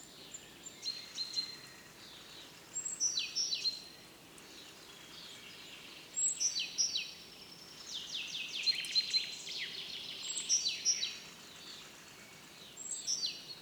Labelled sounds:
Great Tit (Parus major)
- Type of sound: alarm call